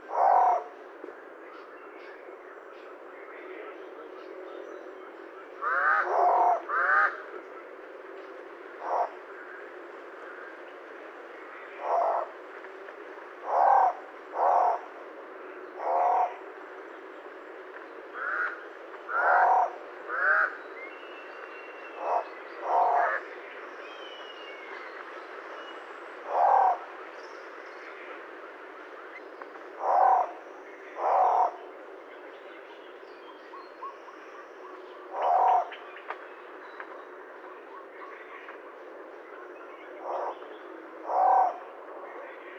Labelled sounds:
Guinea Turaco (Tauraco persa)
- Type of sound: call